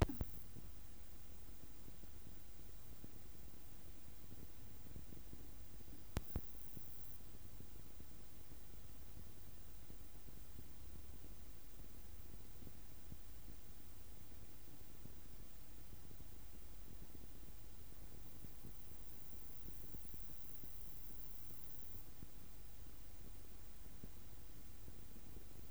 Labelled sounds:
Whitish Meadow Katydid (Conocephalus albescens)
- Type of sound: calling song
- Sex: male
- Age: adult
- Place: New South Wales, Sydney, Australia
- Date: 1983-01-17
- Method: studio recording
- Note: Filename: coal8206_125.wav; light: position-detection lamp?; recorder: Racal; microphone: B&K 1/2 (oder 1/4?); tape no.: R82-5; Tier in Drosophila-Glas singend